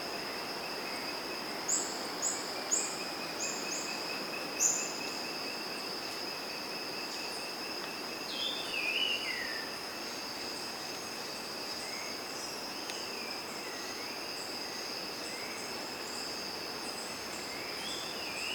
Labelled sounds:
Red-and-black Grosbeak (Periporphyrus erythromelas)
- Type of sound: song
- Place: Brownsweg, Brokopondo, Suriname
- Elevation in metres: 480
- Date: 2019-02-27 00:00